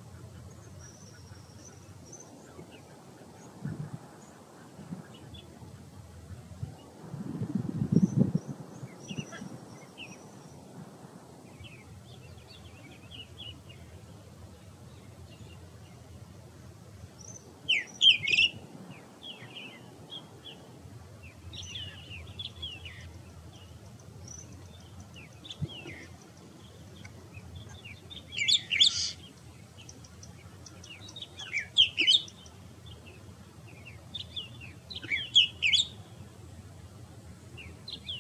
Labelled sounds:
Tropical Mockingbird (Mimus gilvus)
- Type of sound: song